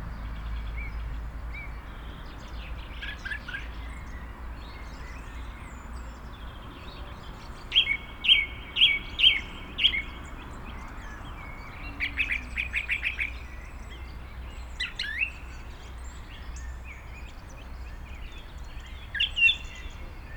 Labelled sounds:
Song Thrush (Turdus philomelos)
- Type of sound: song